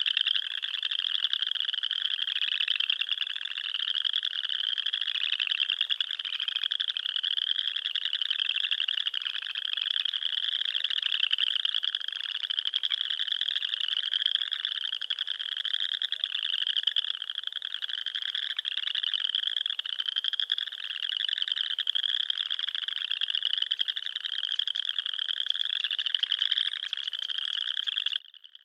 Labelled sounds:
Cajun Chorus Frog (Pseudacris fouquettei)
- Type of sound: advertisement call